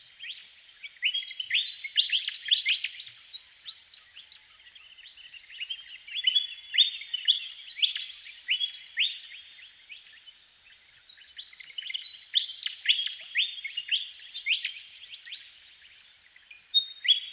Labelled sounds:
Willie Wagtail (Rhipidura leucophrys)
- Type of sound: song